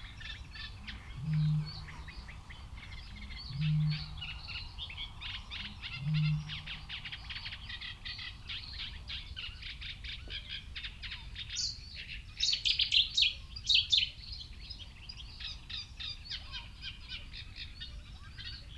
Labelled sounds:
Eurasian Bittern (Botaurus stellaris)
- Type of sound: song